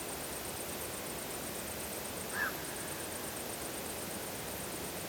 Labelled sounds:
Black-crowned Night Heron (Nycticorax nycticorax)
- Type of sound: nocturnal flight call
- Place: Chassey, Côte-d'Or, Bourgogne-Franche-Comté, France
- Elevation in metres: 320
- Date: 2023-08-17 01:29